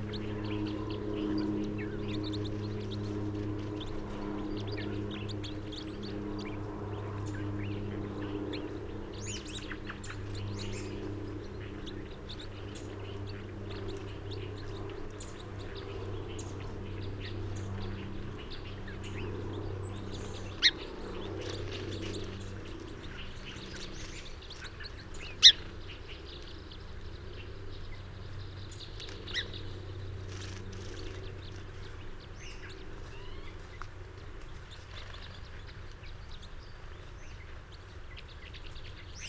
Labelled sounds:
Red Crossbill (Loxia curvirostra)
- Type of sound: call